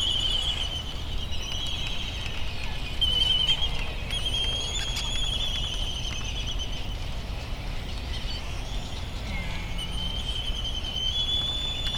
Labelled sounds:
Laysan Albatross (Phoebastria immutabilis)